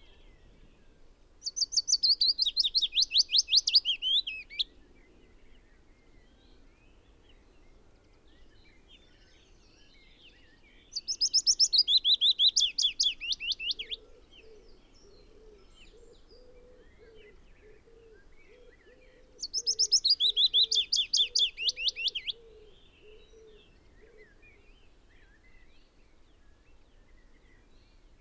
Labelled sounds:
Willow Warbler (Phylloscopus trochilus)
- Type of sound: song